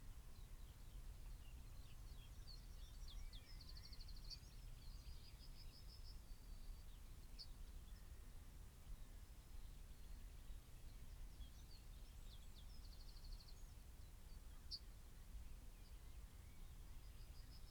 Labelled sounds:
Common Whitethroat (Curruca communis)
- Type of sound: song